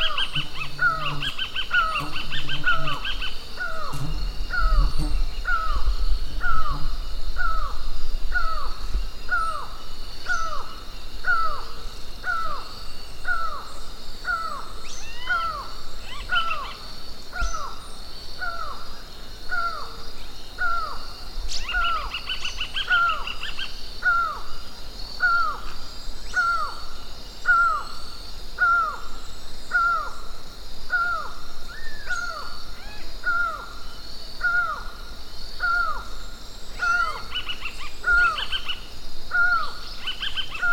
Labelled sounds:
Laughing Falcon (Herpetotheres cachinnans)
- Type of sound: call